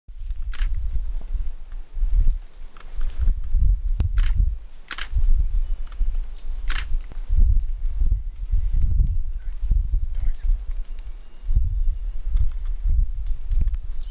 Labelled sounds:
Northern Tufted Flycatcher (Mitrephanes phaeocercus)
- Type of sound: call
- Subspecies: phaeocercus
- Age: juvenile
- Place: RN Dipilto-Jalapa--Sendero Las Huellas del Mogoton (arriba del 1600 m), Nueva Segovia, Nicaragua
- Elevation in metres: 1900
- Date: 2016-06-18 10:00
- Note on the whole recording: Two adults and a juvenile calling in montane cloud forest. The camera shutters and talking are brief discussion about behavior between myself and Jack P. Hruska